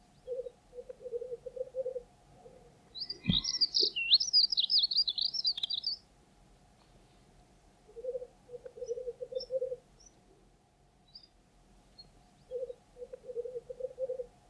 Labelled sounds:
Black Grouse (Lyrurus tetrix)
- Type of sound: song
- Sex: male
- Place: Tatra National Park, Poland (near Zakopane), Powiat tatrzański, Małopolskie, Poland
- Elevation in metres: 1870
- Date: 2020-04-19 07:00